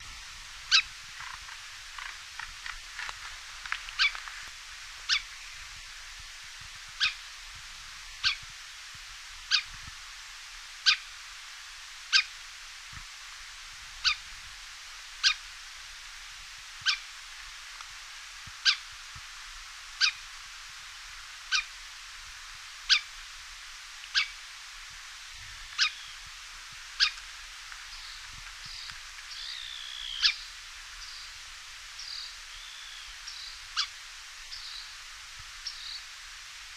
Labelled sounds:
Rufous-crowned Sparrow (Aimophila ruficeps)
- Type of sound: call
- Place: Madera Canyon area, AZ, United States
- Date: 2007-02-16 16:20
- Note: ID certainty 90%. (Archiv. tape 500 side A track 228 seq. A)